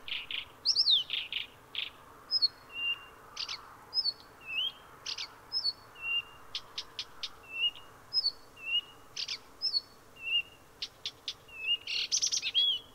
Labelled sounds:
Blyth's Reed Warbler (Acrocephalus dumetorum)